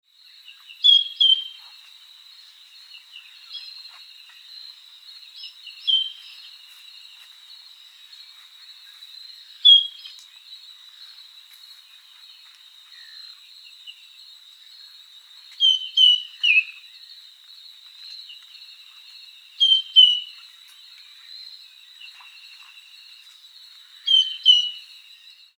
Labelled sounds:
White-browed Scrub Robin (Cercotrichas leucophrys)
- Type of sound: call, song
- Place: Kasanka National Park, Zambia
- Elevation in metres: 1200
- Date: 2020-03-09